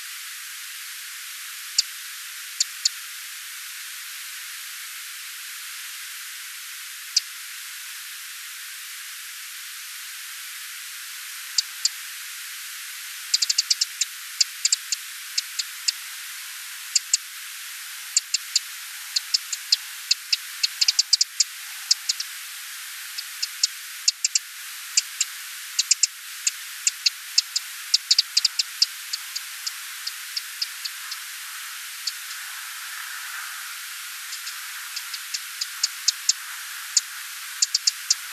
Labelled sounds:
Eurasian Wren (Troglodytes troglodytes)
- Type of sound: call